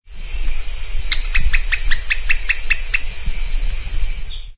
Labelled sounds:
White-cheeked Tody-Flycatcher (Poecilotriccus albifacies)
- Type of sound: call?
- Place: Pantiacolla Lodge, Manu, Madre de Dios, Peru
- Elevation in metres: 450
- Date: 2010-10-06 09:25